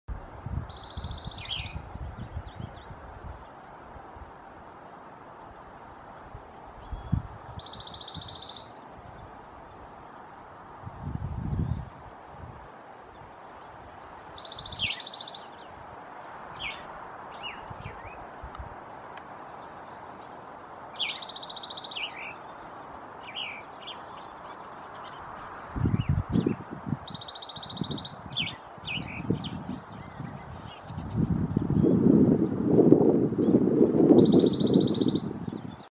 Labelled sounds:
Bewick's Wren (Thryomanes bewickii)
- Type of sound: song
- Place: Reef Campground, Carr Canyon, Cochise, Co., AZ, United States
- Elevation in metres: 2200
- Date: 2015-05-11 13:00